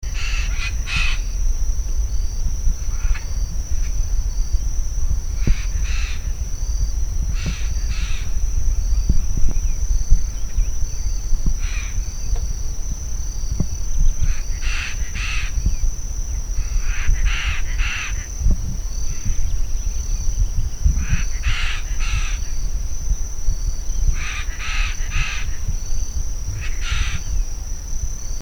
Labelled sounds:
Chestnut-fronted Macaw (Ara severus)
- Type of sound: call
- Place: Ramal Seringal Cachoeira, Xapuri, Acre, Brazil
- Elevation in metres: 260
- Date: 2013-06-22 06:30